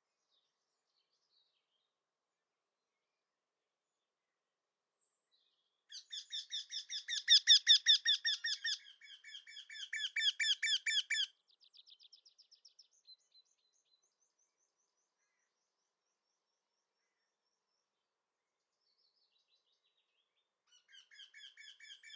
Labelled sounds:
Eurasian Wryneck (Jynx torquilla)